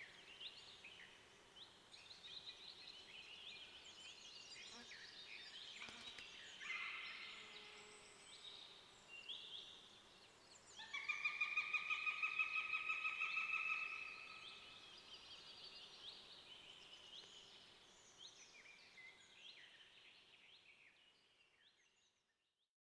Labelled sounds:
Northern Goshawk (Accipiter gentilis)
- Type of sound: call